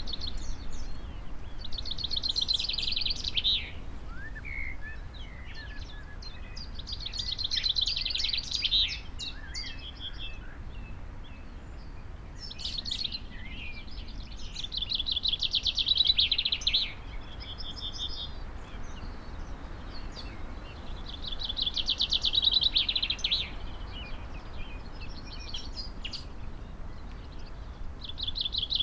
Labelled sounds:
Common Blackbird (Turdus merula)